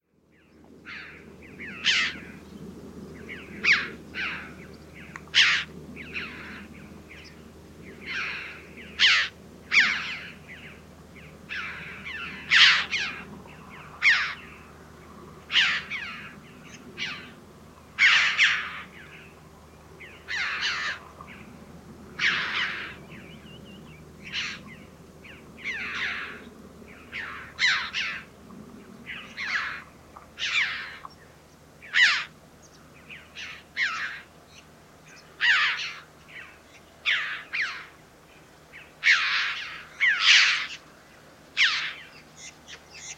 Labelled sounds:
Red-billed Chough (Pyrrhocorax pyrrhocorax)
- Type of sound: call, flight call
- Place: Montoliu de Lleida, Lleida, Catalunya, Spain
- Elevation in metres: 160
- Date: 2019-12-06 15:30